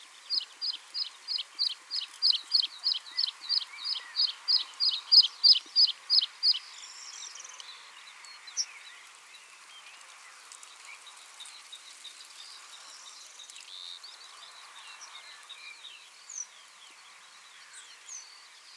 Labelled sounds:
Bluethroat (Luscinia svecica)
- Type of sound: song
- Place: Les Fosses, Deux-Sèvres, Nouvelle-Aquitaine, France
- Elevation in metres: 60
- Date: 2019-05-05 09:00